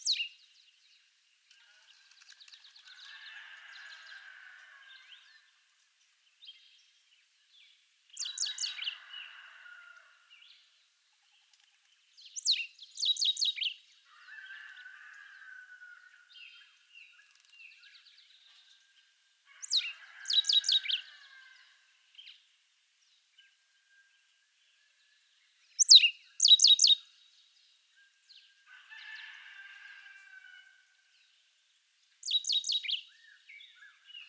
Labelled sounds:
Rusty Sparrow (Aimophila rufescens)
- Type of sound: song